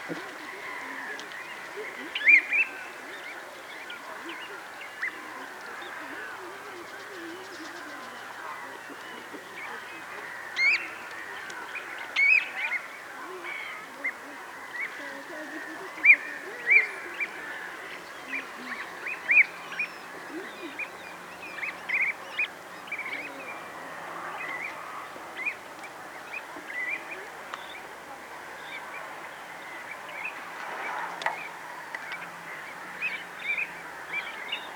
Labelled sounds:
Common Ringed Plover (Charadrius hiaticula)